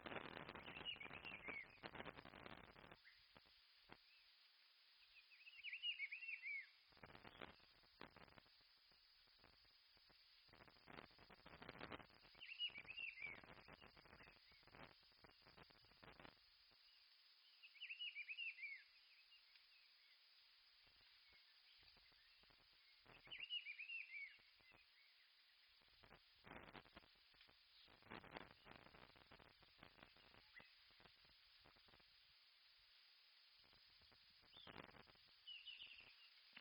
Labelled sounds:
Black-billed Peppershrike (Cyclarhis nigrirostris)